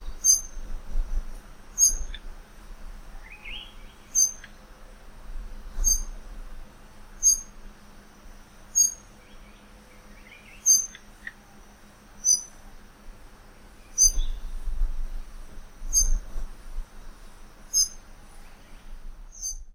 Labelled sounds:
White-throated Rock Thrush (Monticola gularis)
- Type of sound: call
- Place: Khao Yai National Park, Thailand
- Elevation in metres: 700
- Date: 2014-03-27 11:00
- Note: This was recorded right before the bird leaves for breeding grounds. I haven't heard it vocalize before so it was a bit of a surprise. I assume the piping and chucking are contact calls in preparation for breeding